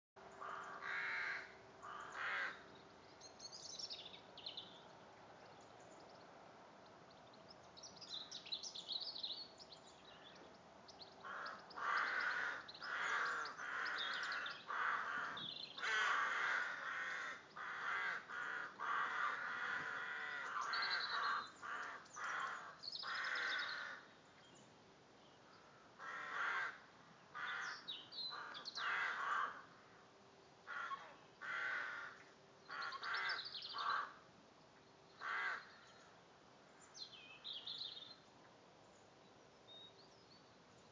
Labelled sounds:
Rook (Corvus frugilegus)
- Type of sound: call
- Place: Brooke, Rutland, England, United Kingdom
- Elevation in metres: 110
- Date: 2019-02-06 08:57
- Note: Unmodified recording of birds calling at small colony